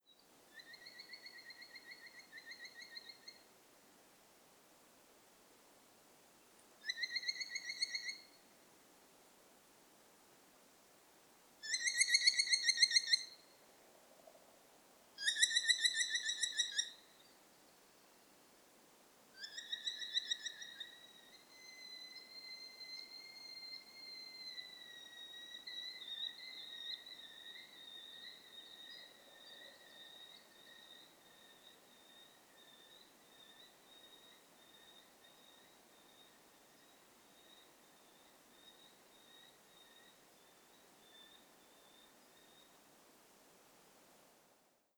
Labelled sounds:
Merlin (Falco columbarius)
- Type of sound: call
- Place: Björnlandet NP, Västerbottens län, Sweden
- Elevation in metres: 340
- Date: 2019-07-04 05:00